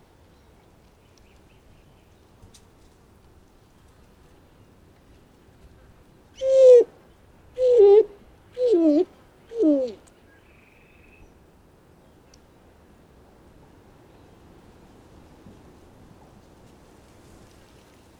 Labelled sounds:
Lesser Roadrunner (Geococcyx velox)
- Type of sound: song